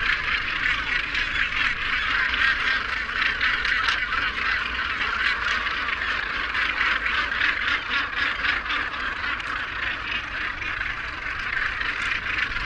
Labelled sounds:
Northern Gannet (Morus bassanus)